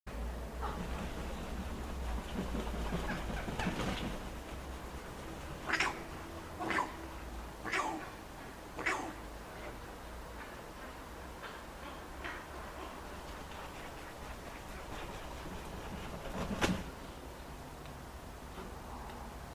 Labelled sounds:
Northern Bald Ibis (Geronticus eremita)
- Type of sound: call
- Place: frontera, cádiz, andalucía, Spain
- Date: 2017-03-01